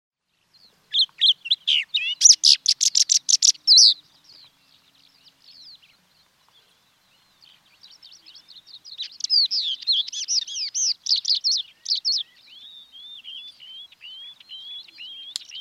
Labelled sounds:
Athi Short-toed Lark (Alaudala athensis)
- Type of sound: song
- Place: Engikaret Lark plains, Arusha, Tanzania
- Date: 2019-10-30 08:00
- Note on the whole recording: Song during flight high in the sky